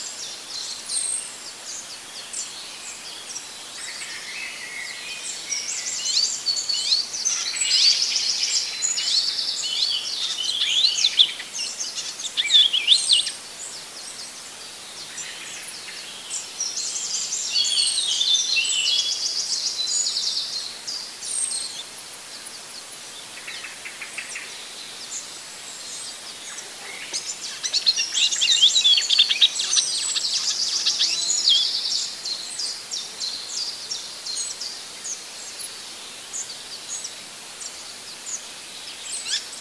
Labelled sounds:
Icterine Warbler (Hippolais icterina)